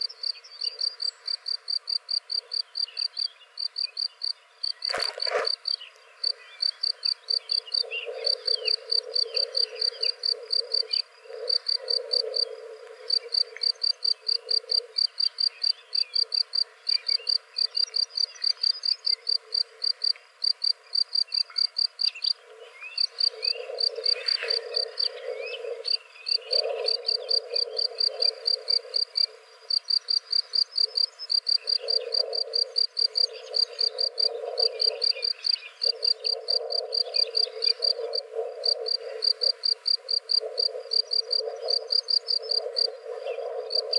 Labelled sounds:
Field Cricket (Gryllus campestris)
- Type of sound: song